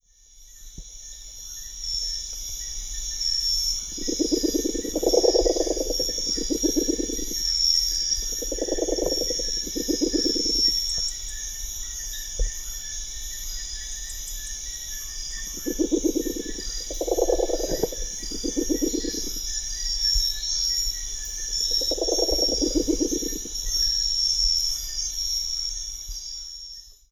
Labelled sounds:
Tawny-browed Owl (Pulsatrix koeniswaldiana)
- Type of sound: song
- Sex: female, male
- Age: adult
- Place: Cravolândia, Bahia, Brazil
- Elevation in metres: 600
- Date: 2020-02-04 20:00